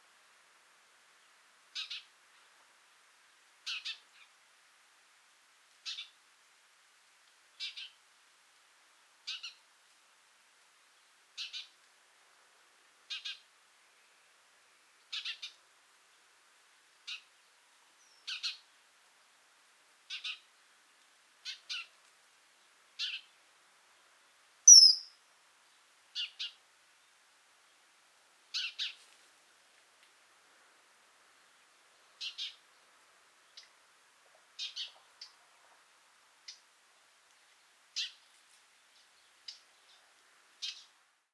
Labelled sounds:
House Sparrow (Passer domesticus)